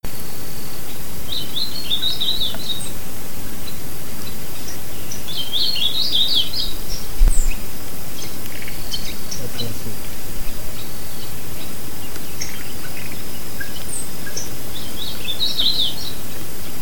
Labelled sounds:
Blackish-blue Seedeater (Amaurospiza moesta)
- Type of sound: song
- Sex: male
- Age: adult
- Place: Serra da Bocaina, São José do Barreiro, São Paulo, Brazil
- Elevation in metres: 1300
- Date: 2021-09-24 17:23